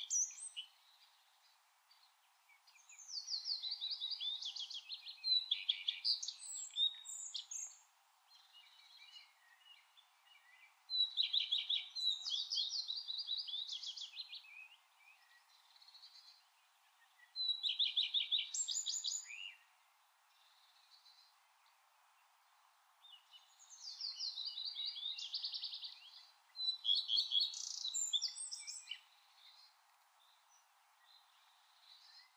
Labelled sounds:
Common Redstart (Phoenicurus phoenicurus)
- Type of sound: song